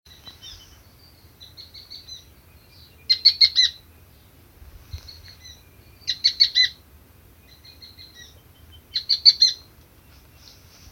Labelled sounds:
Rusty-headed Spinetail (Synallaxis fuscorufa)
- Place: El Dorado Nature Reserve, Santa Marta, Magdalena, Colombia
- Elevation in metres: 2000
- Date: 2023-03-30 09:00
- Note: the recording was edited